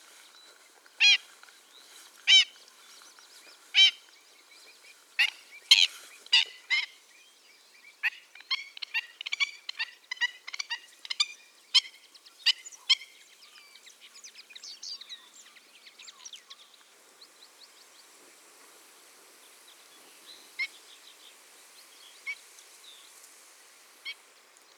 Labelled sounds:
Black-winged Stilt (Himantopus himantopus)
- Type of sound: alarm call, call, flight call
- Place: Île de Ré, France
- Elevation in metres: 0
- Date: 2019-05-12 08:00